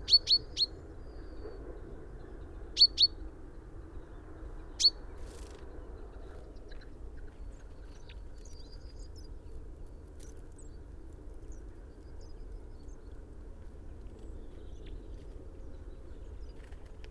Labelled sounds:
Common Chaffinch (Fringilla coelebs)
- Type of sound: call